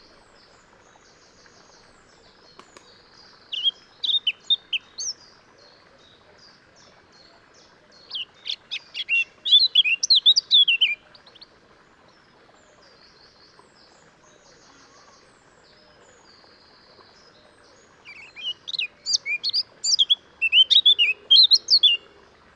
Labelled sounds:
Eurasian Blackcap (Sylvia atricapilla)
- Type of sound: song
- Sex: male
- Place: Wageningen, Wageningen, Gelderland, Netherlands
- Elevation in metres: 10
- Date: 2016-06-25 05:30
- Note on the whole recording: No filter applied. Water in the background